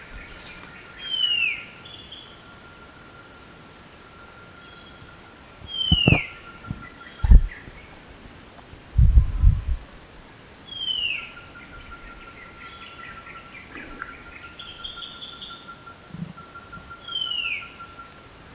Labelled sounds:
Red-tailed Ant Thrush (Neocossyphus rufus)
- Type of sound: song
- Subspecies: gabunensis
- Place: Semuliki Forest NP, Uganda
- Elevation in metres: 700
- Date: 2023-07-04 12:00